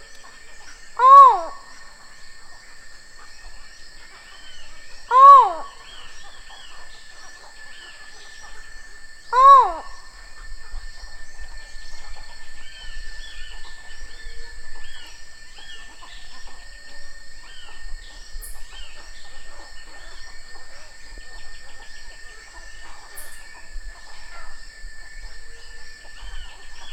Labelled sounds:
Collared Forest Falcon (Micrastur semitorquatus)
- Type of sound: song